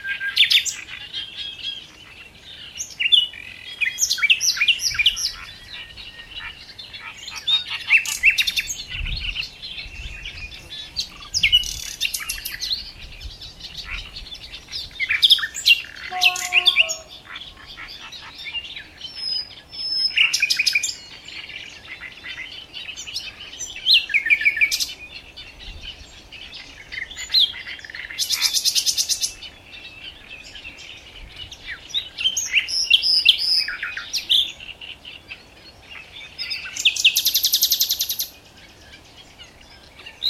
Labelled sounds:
Common Nightingale (Luscinia megarhynchos)
- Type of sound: song